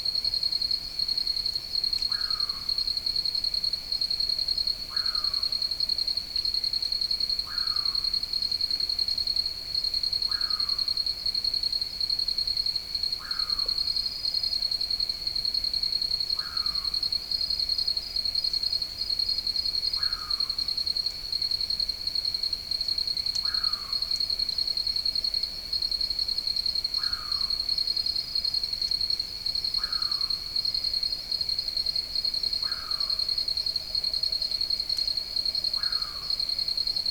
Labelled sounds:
Ocellated Poorwill (Nyctiphrynus ocellatus)
- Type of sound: song